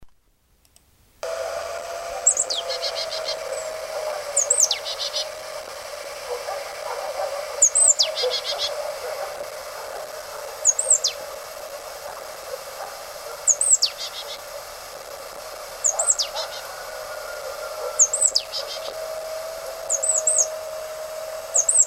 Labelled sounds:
Marsh Tit (Poecile palustris)
- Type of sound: call
- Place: Mrákotín, Chrudim District, Pardubice Region, Czech Republic
- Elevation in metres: 440
- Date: 2014-12-13 13:30
- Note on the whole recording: Při prolézání korun keřů v aleji jabloní při silnici asi 250 m od kraje obce, 2 ptáci při hledání potravy